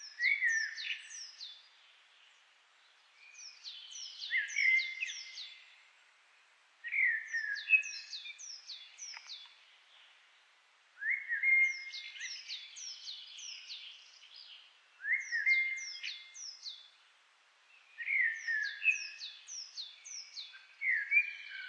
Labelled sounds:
Common Blackbird (Turdus merula)
- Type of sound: song